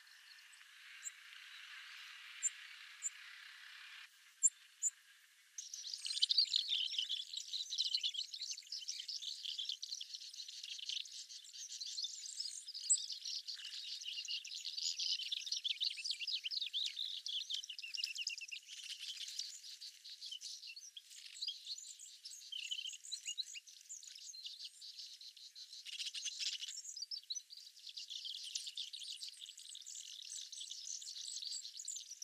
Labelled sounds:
Brewer's Sparrow (Spizella breweri)
- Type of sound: song